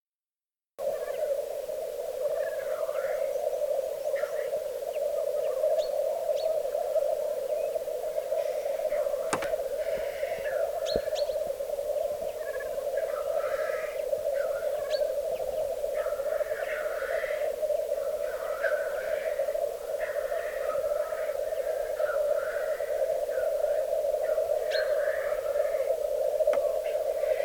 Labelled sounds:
Black Grouse (Lyrurus tetrix)
- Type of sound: lek sound
- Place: Bird Safari Swedens Black Grouse Hide, Sweden
- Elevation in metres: 100
- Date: 2021-04-14 06:00
- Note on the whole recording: Recorded with my ZOOM H5 Handy Recorder. High Pass Filter applied with Audacity About 25 birds fighting at the lek area